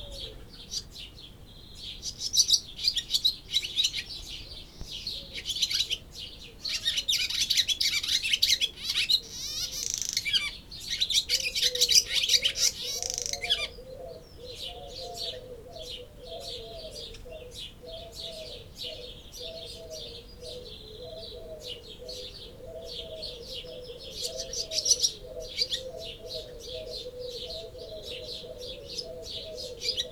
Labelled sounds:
Barn Swallow (Hirundo rustica)
- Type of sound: call